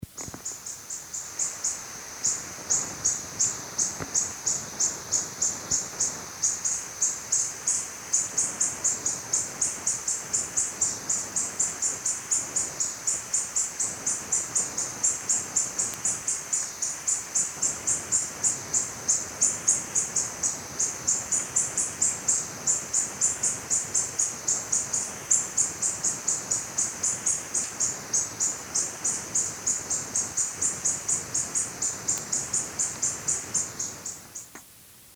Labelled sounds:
Violet-tailed Sylph (Aglaiocercus coelestis)
- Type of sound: call
- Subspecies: coelestis
- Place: Pichincha: Maquipucuna, Ecuador
- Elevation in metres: 1850
- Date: 1994-01-23 10:30